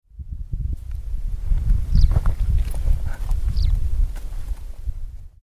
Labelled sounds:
Tawny Pipit (Anthus campestris)
- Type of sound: flight call
- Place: Tuuyo Plain, Somaliland, Somalia
- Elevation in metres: 1000
- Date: 2010-12-11 13:30